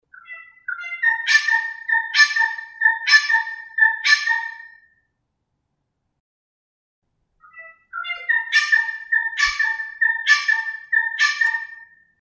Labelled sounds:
Little Wattlebird (Anthochaera chrysoptera)
- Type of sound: song
- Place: South Yarra, VIC, Australia
- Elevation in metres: 30
- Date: 2010-12-12 05:30
- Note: Early morning song from perched bird